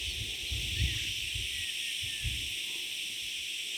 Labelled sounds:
Red-winged Tinamou (Rhynchotus rufescens)
- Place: Santurce, Argentina, San Cristóbal, Santa Fe
- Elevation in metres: 70
- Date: 2020-12-30 08:30